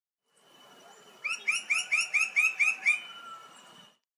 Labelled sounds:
Lineated Woodpecker (Dryocopus lineatus)
- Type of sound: song
- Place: Posada Turistica Kenisha, Matinica parte baja, Ibagué, Tolima, Colombia
- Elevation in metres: 1200
- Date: 2017-06-13 12:00